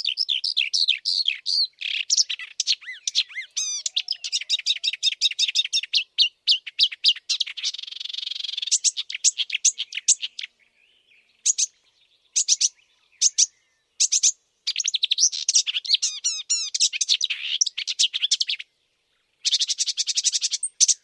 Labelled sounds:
Marsh Warbler (Acrocephalus palustris)
- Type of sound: song